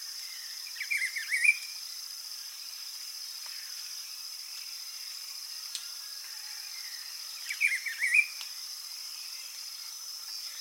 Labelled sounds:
Rufous-browed Peppershrike (Cyclarhis gujanensis)
- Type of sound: song